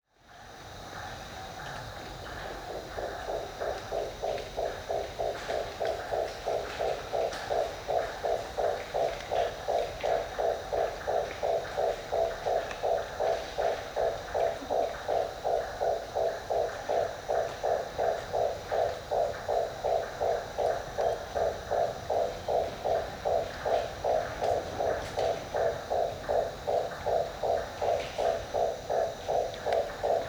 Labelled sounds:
Large-tailed Nightjar (Caprimulgus macrurus)
- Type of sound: song
- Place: Bardia National Park, Bheri, Mid-Western Region, Nepal
- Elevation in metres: 180
- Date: 2023-02-25 19:00